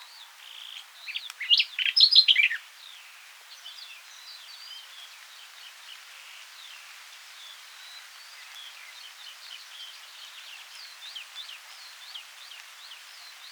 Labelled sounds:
Barred Warbler (Curruca nisoria)
- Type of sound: alarm call, call, song
- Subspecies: nisoria
- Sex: male
- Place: Kuligow, Mazowieckie region, Poland
- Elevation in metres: 90
- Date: 2012-05-12 13:07
- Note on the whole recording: song and typical diagnostic rattling call is given by a male confronted with playback of its own voice. The call is in fact more diagnostic than the warbling song of the species, but not always given together with the song. The song itself can be easily confused with Garden Warbler. This bird give a typical Barred Warbler song, with shorter and harsher strophes than Garden Warbler, reminiscent even of Common Whitethroat, but the later strophes are getting longer, becoming very similar to Garden Warbler. Especially these longs strophes, if not interspersed with the typical call create a high chance of confusion with Garden Warbler